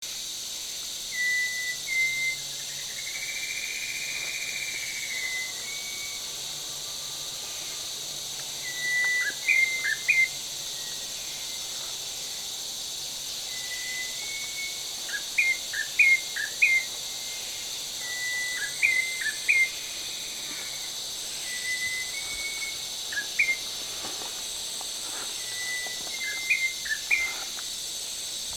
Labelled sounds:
Bornean Wren-Babbler (Ptilocichla leucogrammica)
- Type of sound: song
- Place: Borneo Rainforest Lodge, Danum Valley, Sabah, Borneo, Malaysia
- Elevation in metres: 160
- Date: 2010-03-25 11:00